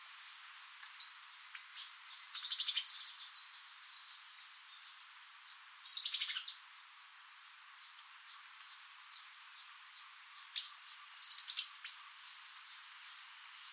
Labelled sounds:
Olive-green Tanager (Orthogonys chloricterus)
- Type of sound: call
- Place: 6km north of Perequê, RJ, Brazil
- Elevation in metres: 20
- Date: 2015-12-11 10:00
- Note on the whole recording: same Group of birds as XC294541